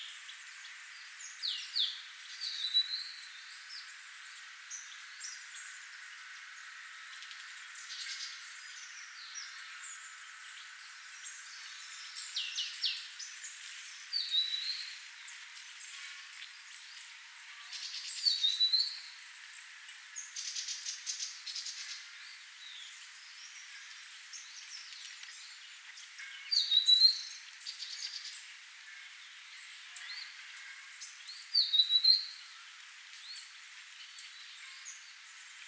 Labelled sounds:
Green-backed Tit (Parus monticolus)
- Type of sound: call